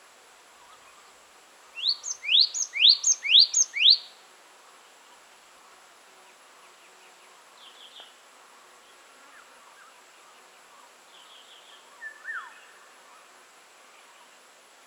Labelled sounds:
Japanese Tit (Parus minor)
- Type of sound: song